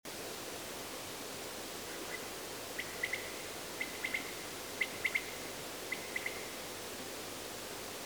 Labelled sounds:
Common Quail (Coturnix coturnix)
- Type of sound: call
- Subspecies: coturnix
- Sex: male
- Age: adult
- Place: Sgeith Chùrr, Highland, Scotland, United Kingdom
- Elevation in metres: 220
- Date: 2020-06-11 00:54
- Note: Wet-my-lips call with a mau-wau precursor